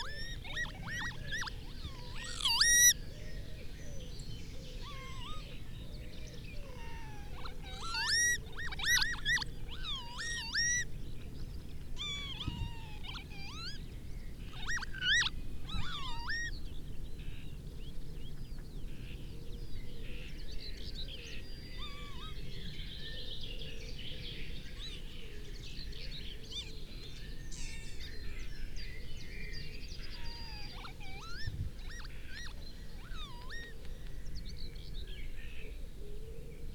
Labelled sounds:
Northern Lapwing (Vanellus vanellus)